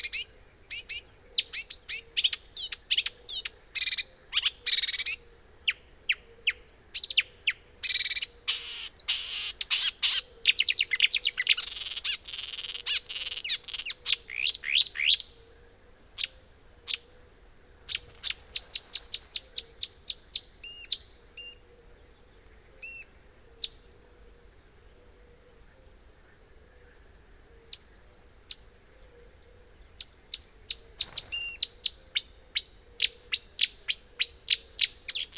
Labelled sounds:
Marsh Warbler (Acrocephalus palustris)
- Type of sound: song